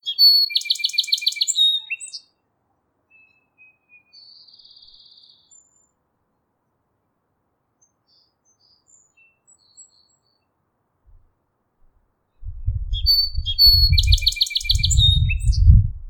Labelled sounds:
Song Sparrow (Melospiza melodia)
- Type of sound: song
- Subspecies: heermanni
- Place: Davis, CA, United States
- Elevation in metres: 10
- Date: 2017-05-05 08:00